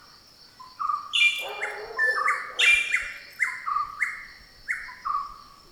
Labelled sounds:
Greater Racket-tailed Drongo (Dicrurus paradiseus)
- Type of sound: call
- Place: Adakkakundu, Malappuram, Kerala, India
- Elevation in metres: 90
- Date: 2019-03-17 06:40